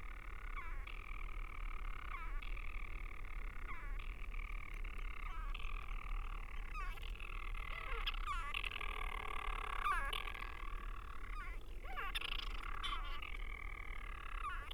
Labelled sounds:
European Storm Petrel (Hydrobates pelagicus)
- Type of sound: song